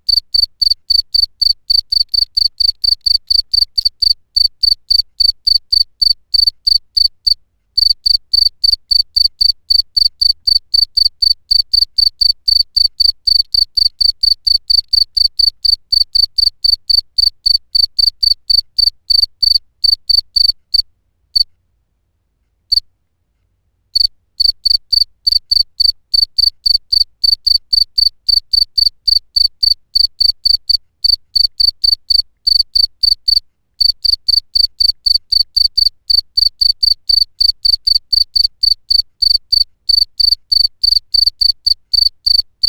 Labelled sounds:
Two-spotted Cricket (Gryllus bimaculatus)
- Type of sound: calling song
- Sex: male
- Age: adult
- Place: from pet shop, Netherlands
- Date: 1993-02-05
- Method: studio recording
- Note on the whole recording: snel roepen, klep studio dicht, 19,5°C